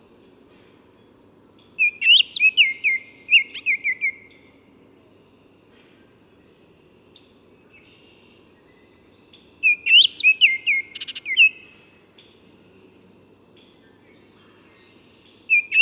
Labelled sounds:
Baltimore Oriole (Icterus galbula)
- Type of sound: song
- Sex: male
- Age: adult
- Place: Cow Path Lane, Hollis, Hillsborough County, New Hampshire, United States
- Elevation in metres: 90
- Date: 2021-05-07 09:00